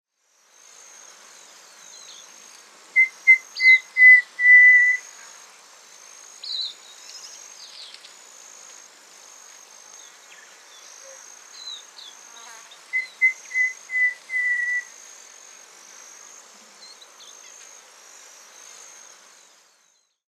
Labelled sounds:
Little Grassbird (Poodytes gramineus)
- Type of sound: song
- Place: Waterhouse Conservation Area, Tasmania, Australia
- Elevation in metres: 10
- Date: 2020-11-23 09:30